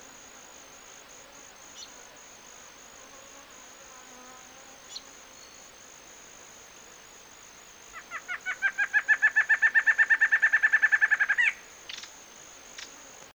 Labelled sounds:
Barred Antshrike (Thamnophilus doliatus)